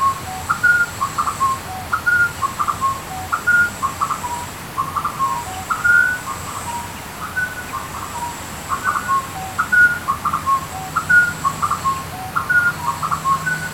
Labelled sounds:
Song Wren (Cyphorhinus phaeocephalus)
- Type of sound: song